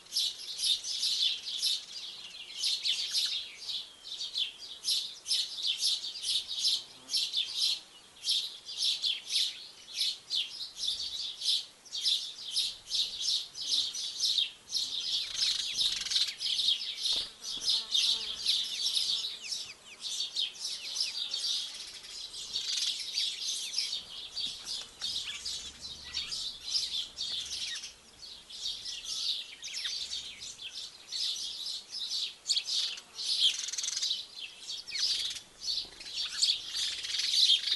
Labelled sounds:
House Sparrow (Passer domesticus)